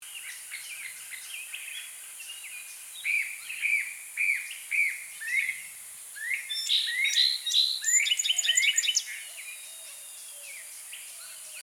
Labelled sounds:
Brown-crested Flycatcher (Myiarchus tyrannulus)
- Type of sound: call
- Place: Tubac, Santa Cruz County, Arizona, United States
- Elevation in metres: 950
- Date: 2019-07-20 10:30
- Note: About 30m away in cottonwood dominated riparian area